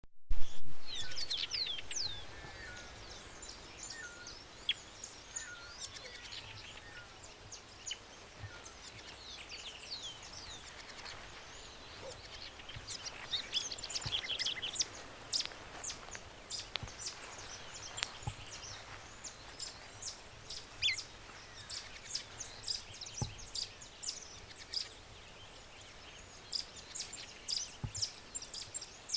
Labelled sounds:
House Wren (Troglodytes aedon)
- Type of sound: song
- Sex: male
- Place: Cañas, Departamento de Tacuarembó (Quebrada detras de casco Estancia Bichadero), Uruguay
- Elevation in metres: 240
- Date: 2021-11-24 07:00